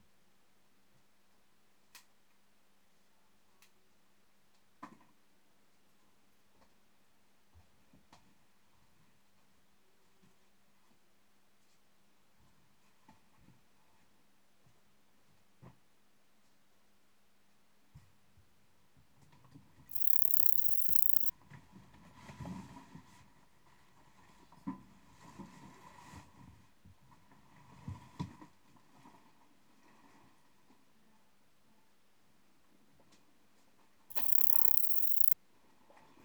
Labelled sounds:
Prenj Meadow Bush-cricket (Metrioptera prenjica)
- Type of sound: calling song